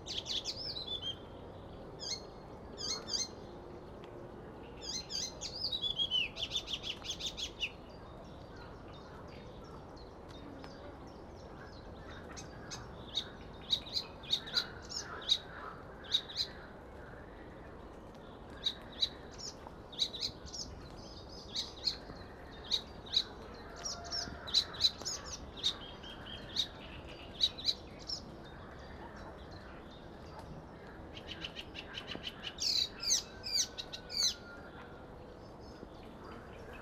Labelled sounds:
Icterine Warbler (Hippolais icterina)
- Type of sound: song